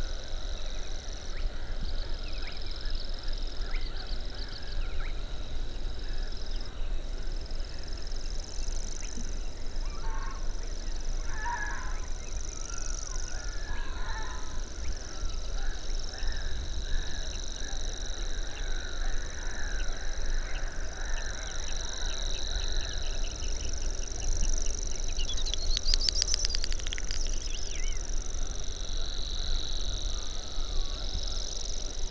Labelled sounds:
Great Snipe (Gallinago media)
- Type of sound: song